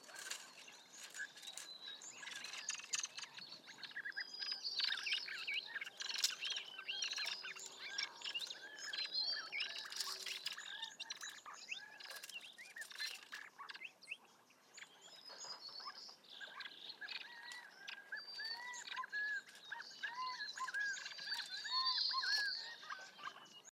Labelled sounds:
Gambel's Quail (Callipepla gambelii)